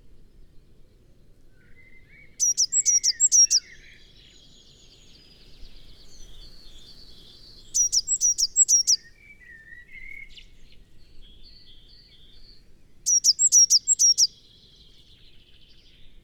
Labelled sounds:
Eurasian Blue Tit (Cyanistes caeruleus)
- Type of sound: song